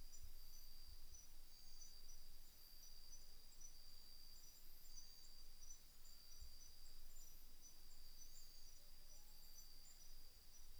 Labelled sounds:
Solomons Frogmouth (Rigidipenna inexpectata)
- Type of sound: call